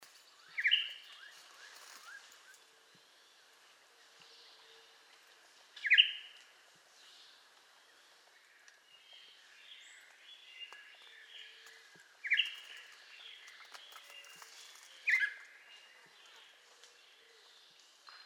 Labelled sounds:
Yellow Grosbeak (Pheucticus chrysopeplus)
- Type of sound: song
- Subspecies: dilutus
- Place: REMM-- El Chalate Grande, Sonora, MX, Mexico
- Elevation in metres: 700
- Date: 2018-05-13 10:01
- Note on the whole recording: a simple phrase used in song-like fashion